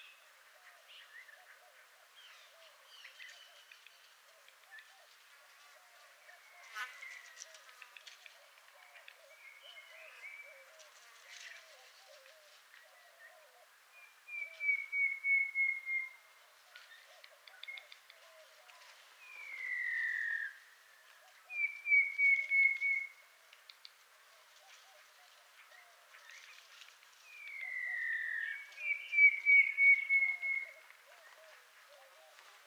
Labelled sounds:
Montezuma Quail (Cyrtonyx montezumae)
- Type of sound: duet